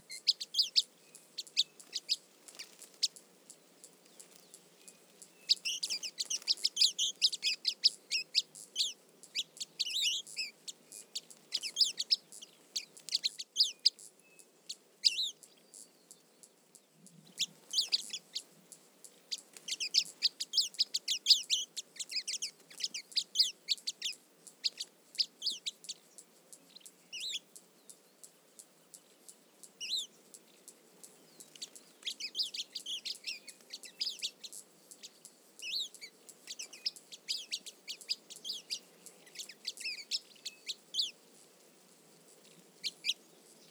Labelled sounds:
Southern Scrub Flycatcher (Sublegatus modestus)
- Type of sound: call, song
- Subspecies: modestus
- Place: Poções, State of Bahia, Brazil
- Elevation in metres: 800
- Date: 2023-01-10 10:00